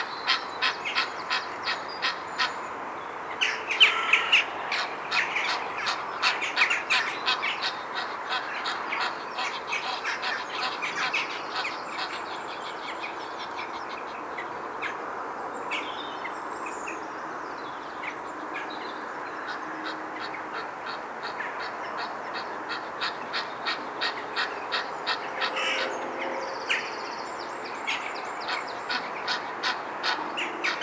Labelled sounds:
Egyptian Goose (Alopochen aegyptiaca)